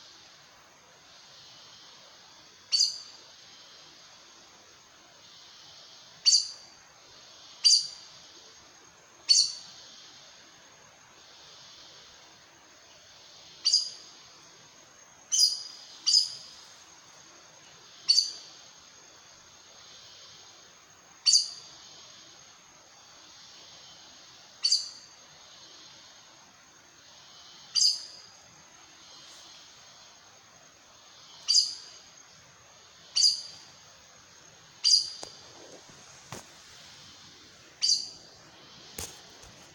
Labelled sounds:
Collared Aracari (Pteroglossus torquatus)
- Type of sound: song